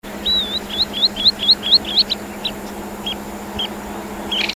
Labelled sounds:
Spotted Sandpiper (Actitis macularius)
- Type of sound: song
- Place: Rankin Bottoms, White Pine, Tennessee, United States
- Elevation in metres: 300
- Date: 2012-09-04 11:30
- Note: One of several seen here, this one in flight after flushing with a group of other shorebirds